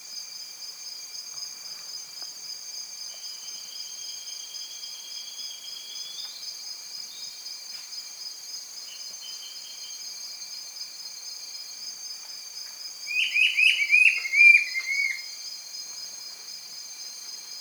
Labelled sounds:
Brown-billed Scythebill (Campylorhamphus pusillus)
- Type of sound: song